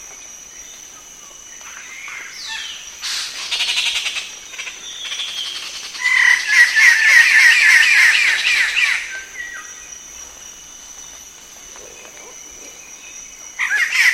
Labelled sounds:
Standardwing (Semioptera wallacii)
- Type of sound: call, song
- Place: Weda, Central Halmahera, North Maluku, Indonesia
- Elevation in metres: 80
- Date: 2014-09-23 07:00
- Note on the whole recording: At a lek